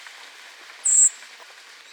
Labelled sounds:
Eyebrowed Thrush (Turdus obscurus)
- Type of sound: flight call
- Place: Road to Teplie Ozera, Irkutsk Oblast, Russian Federation
- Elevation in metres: 480
- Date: 2019-06-19 14:00